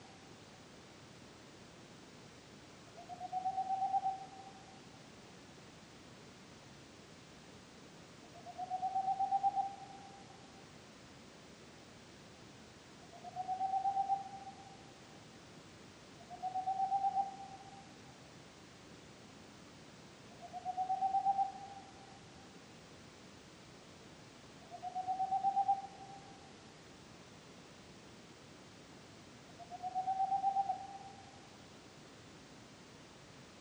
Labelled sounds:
Boreal Owl (Aegolius funereus)
- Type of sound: song